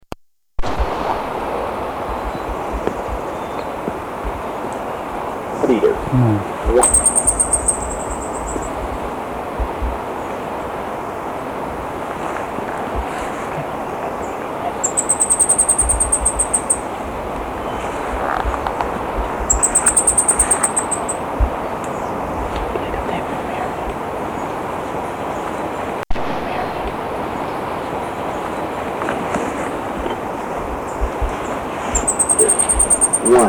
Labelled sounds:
Green-and-black Fruiteater (Pipreola riefferii)
- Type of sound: call
- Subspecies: tallmanorum
- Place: Paty Trail, Huanuco, Peru
- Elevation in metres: 2080
- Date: 2003-06-22 08:05